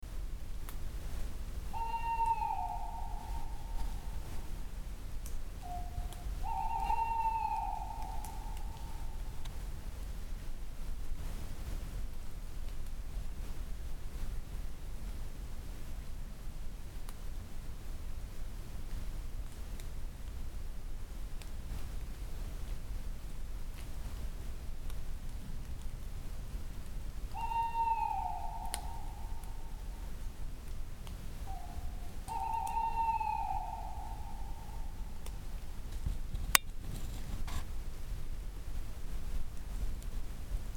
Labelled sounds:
Tawny Owl (Strix aluco)
- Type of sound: song
- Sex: male
- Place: Lesná, Tachov District, Plzeň Region, Czech Republic
- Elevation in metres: 700
- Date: 2014-11-20 19:00
- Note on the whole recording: moderate rain